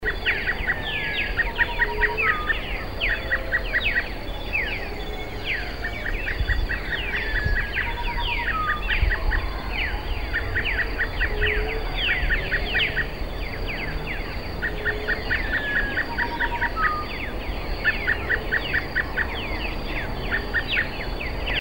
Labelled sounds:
Northern White-fringed Antwren (Formicivora intermedia)
- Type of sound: song
- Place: Barrio El Poblado (alrededores de San Gil), Vereda Buenos Aires, municipio San Gil, Santander, Colombia
- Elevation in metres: 1100
- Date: 2000-07-03 05:19